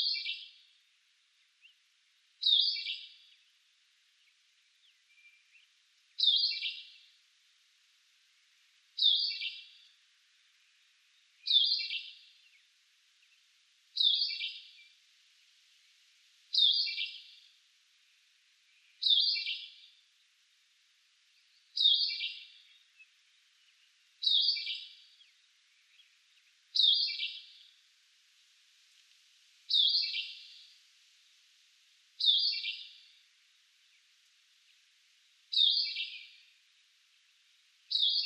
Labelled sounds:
Sulphur-bellied Flycatcher (Myiodynastes luteiventris)
- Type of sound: dawn song